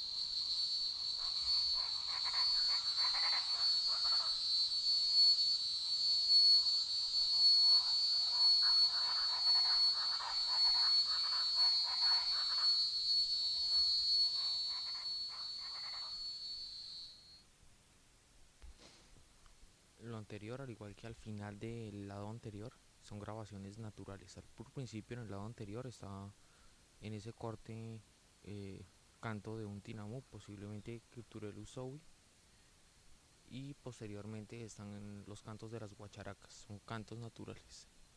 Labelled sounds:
Colombian Chachalaca (Ortalis columbiana)
- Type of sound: song